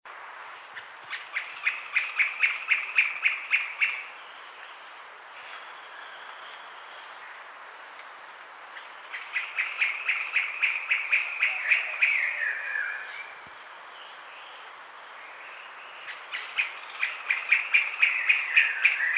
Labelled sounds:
White-collared Foliage-gleaner (Anabazenops fuscus)
- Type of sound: song
- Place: Rio Gomes, Sertão de Barra do Una, São Sebastião, São Paulo, Brazil
- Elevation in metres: 250
- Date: 2016-12-15 10:20
- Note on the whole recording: DCB 732-5, natural and after play-back